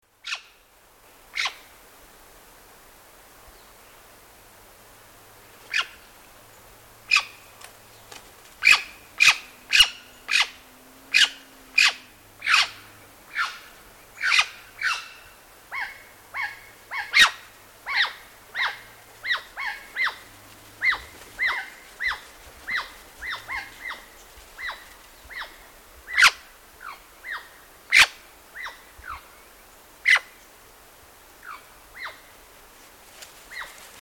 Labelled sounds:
Black-throated Magpie-Jay (Calocitta colliei)
- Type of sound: alarm call
- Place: Palo Injerto - Reserva Monte Mojino, Sonora, Mexico
- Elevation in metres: 400
- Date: 2016-12-18 08:00